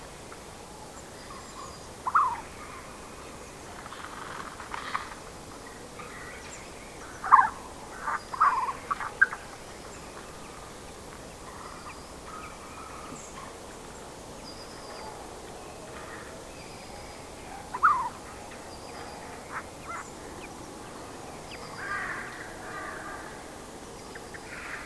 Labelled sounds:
Eurasian Jay (Garrulus glandarius)